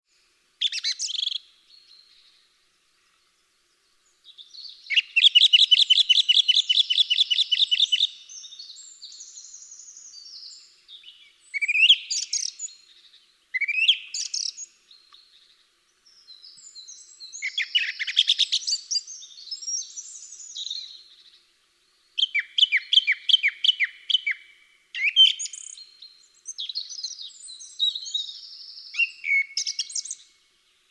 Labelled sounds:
Song Thrush (Turdus philomelos)
- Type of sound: song
- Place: Tivedens National Park, Västergötland, Sweden
- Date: 2008-06-29